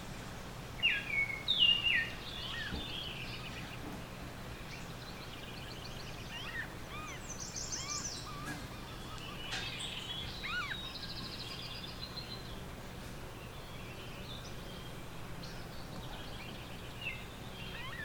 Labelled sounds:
Baltimore Oriole (Icterus galbula)
- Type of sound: song